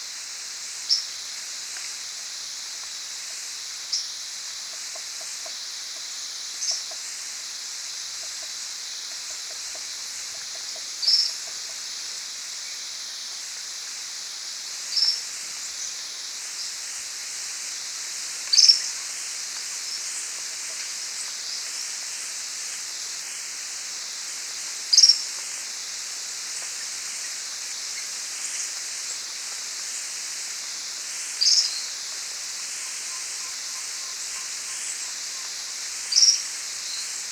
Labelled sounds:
Ochre-breasted Foliage-gleaner (Anabacerthia lichtensteini)
- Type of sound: call
- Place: Pedra Branca, Parati, Rio de Janeiro, Brazil
- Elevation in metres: 650
- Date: 1997-03-26 7:30
- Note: DCB 159-12